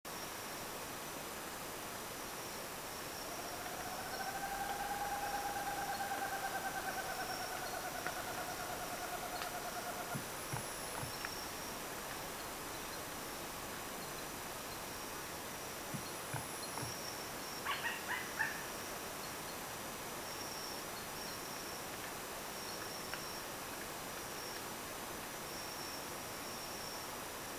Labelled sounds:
Tropical Screech Owl (Megascops choliba)
- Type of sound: call, song
- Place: Igarassu, Pernambuco, Brazil
- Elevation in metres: 130
- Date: 2008-10-02
- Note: ID by Sidnei Dantas. Unusual song (+ calls, with interval shortened)